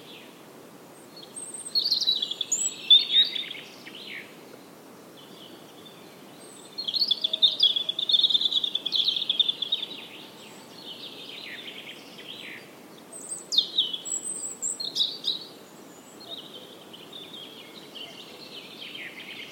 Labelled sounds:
European Robin (Erithacus rubecula)
- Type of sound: song